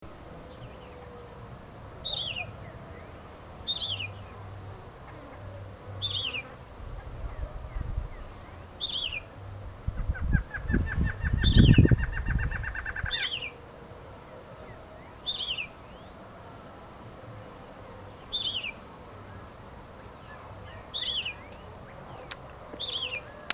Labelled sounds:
Grey-crowned Yellowthroat (Geothlypis poliocephala)
- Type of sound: call
- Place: El Tizatillo, near Tegucigalpa, Honduras
- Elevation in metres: 1300
- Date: 2016-06-19 09:00